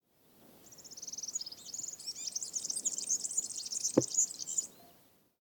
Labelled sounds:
European Serin (Serinus serinus)
- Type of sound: song
- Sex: male
- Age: adult
- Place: La Cumbre, Caceres, Extremadura, Spain
- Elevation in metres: 420
- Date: 2022-04-02 10:00